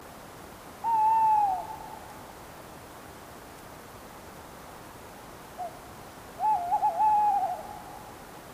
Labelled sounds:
Tawny Owl (Strix aluco)
- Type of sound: song
- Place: Kojšovská hoľa, Ždiar, Slovakia
- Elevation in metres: 1000
- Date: 2011-06-04 03:00